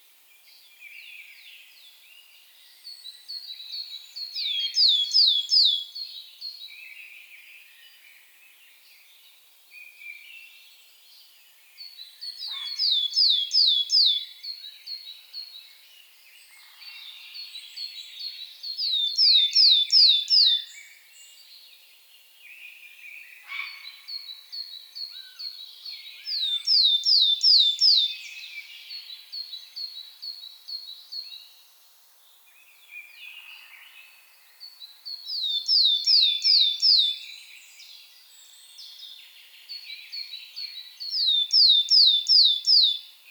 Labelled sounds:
Willow Tit (Poecile montanus)